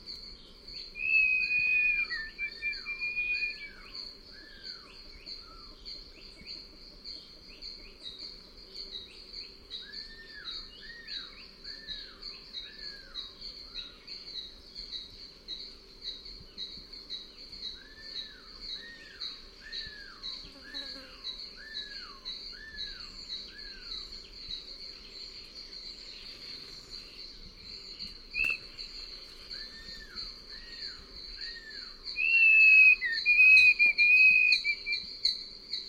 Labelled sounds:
Forest Rock Thrush (Monticola sharpei)
- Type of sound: song
- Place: Vohiparara trail, Ranomafana NP, Fianarantsoa Prov., Madagascar
- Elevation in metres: 1100
- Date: 2017-11-30 07:00